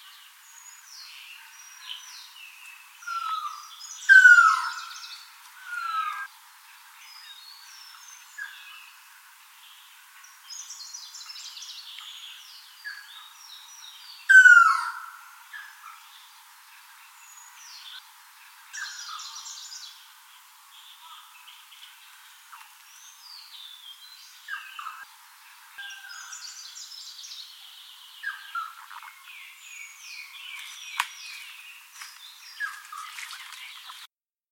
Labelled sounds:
Red-breasted Coua (Coua serriana)
- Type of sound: call